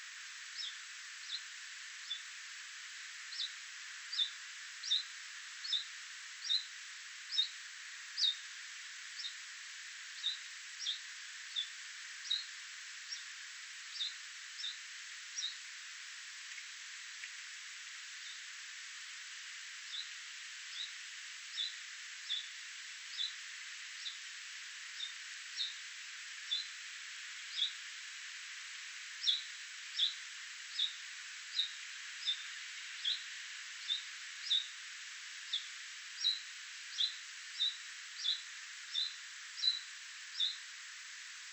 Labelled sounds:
Common Chiffchaff (Phylloscopus collybita)
- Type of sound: call